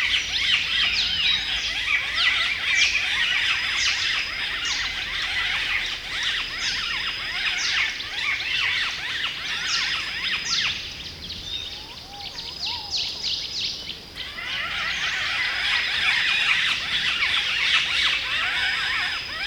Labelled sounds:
Large Cuckooshrike (Coracina macei)
- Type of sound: song